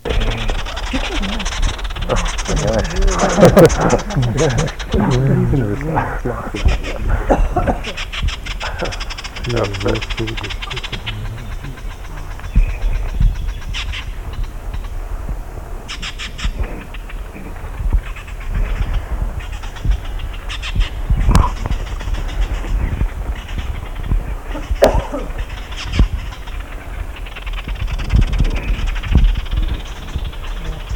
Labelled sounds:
Grey-barred Wren (Campylorhynchus megalopterus)
- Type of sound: duet, song
- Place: La Cumbre, Oaxaca, Mexico
- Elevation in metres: 2800
- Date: 1995-02-27